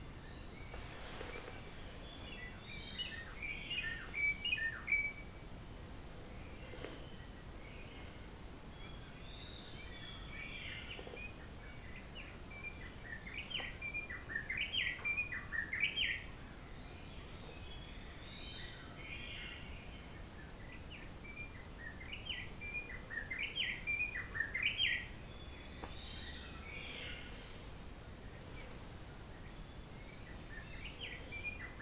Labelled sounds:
White-browed Robin-Chat (Cossypha heuglini)
- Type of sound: song
- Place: Hell's Gate (near Sulmac Village), Naivasha, Nakuru County, Kenya
- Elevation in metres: 1900
- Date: 2023-10-22 05:50